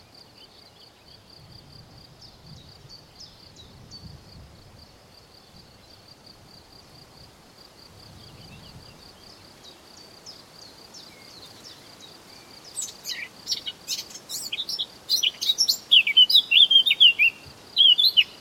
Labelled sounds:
Eurasian Blackcap (Sylvia atricapilla)
- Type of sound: song